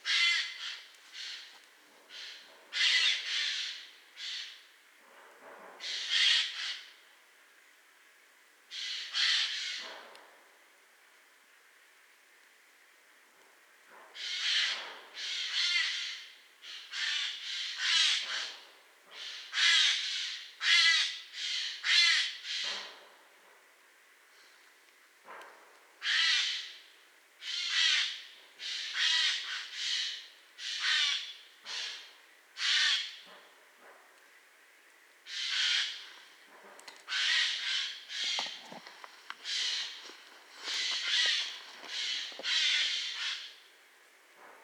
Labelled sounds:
Eurasian Jay (Garrulus glandarius)